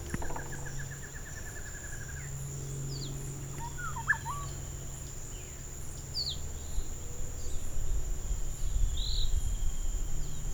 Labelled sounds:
Black-bellied Wren (Pheugopedius fasciatoventris)
- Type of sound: song